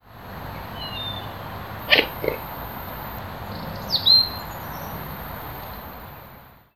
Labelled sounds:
Mute Swan (Cygnus olor)
- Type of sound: call
- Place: Wyken Slough Park, Coventry, West Midlands, England, United Kingdom
- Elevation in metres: 90
- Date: 2018-04-05 16:03